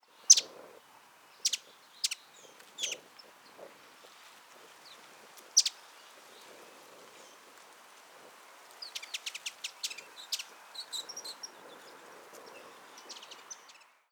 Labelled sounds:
Reunion Olive White-eye (Zosterops olivaceus)
- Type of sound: call
- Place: Bébour, Saint-Benoît, France
- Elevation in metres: 1300
- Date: 2017-10-09 07:50